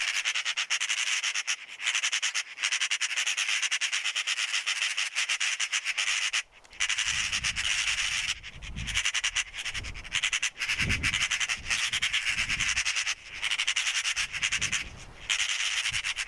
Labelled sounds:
Eurasian Magpie (Pica pica)
- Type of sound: call